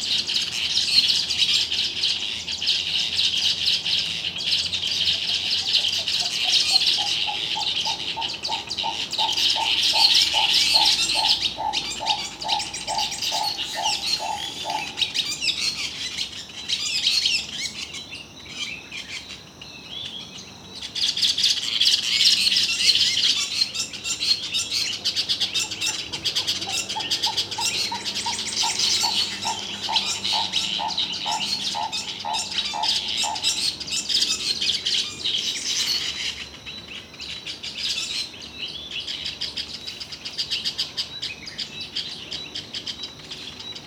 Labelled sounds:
Purple-crested Turaco (Gallirex porphyreolophus)
- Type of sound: call